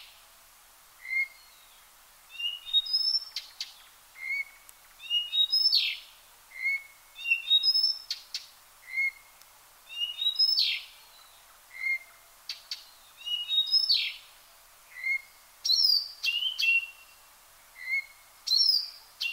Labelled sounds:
Blyth's Reed Warbler (Acrocephalus dumetorum)